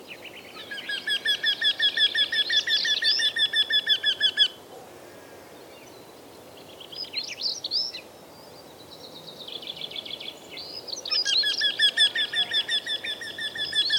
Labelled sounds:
Eurasian Wryneck (Jynx torquilla)
- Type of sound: song
- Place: Kalmthout, Antwerpen, Vlaanderen, Belgium
- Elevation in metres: 20
- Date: 2020-04-23 00:00